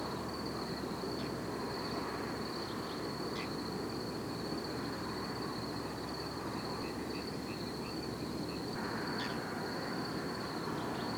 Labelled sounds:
Whiskered Tern (Chlidonias hybrida)
- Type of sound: nocturnal flight call
- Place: Belz, Morbihan, Bretagne, France
- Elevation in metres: 10
- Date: 2020-05-07 04:00